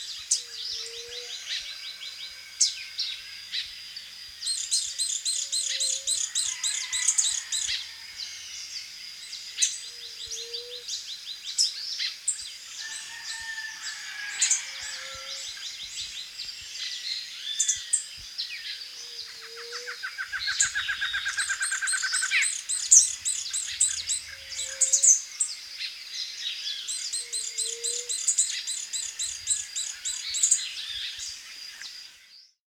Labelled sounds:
Shining-green Hummingbird (Chrysuronia goudoti)
- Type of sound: song